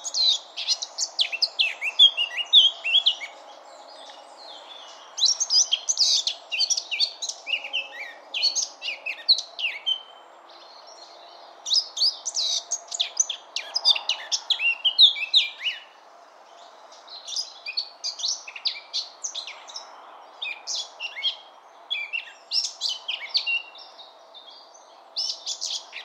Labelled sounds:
Eurasian Blackcap (Sylvia atricapilla)
- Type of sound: song